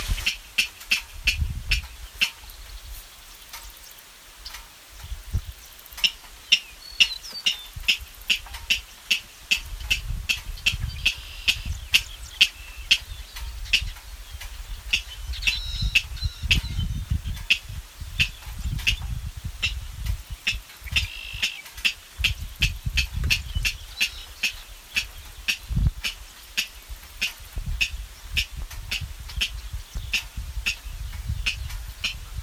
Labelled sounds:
King Rail (Rallus elegans)
- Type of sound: call
- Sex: male
- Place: 140th Ave./140th St. area, Quivira National Wildlife Refuge, Stafford County, Kansas, United States
- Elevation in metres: 550
- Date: 2017-06-03 14:00
- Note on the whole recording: Recorded with iPhone SE, amplification and high pass filter used in Audacity. Same bird as XC383635